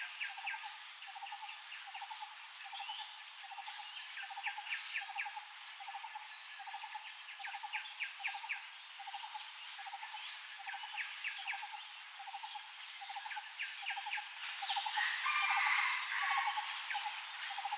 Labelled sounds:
Red Junglefowl (Gallus gallus)
- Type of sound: song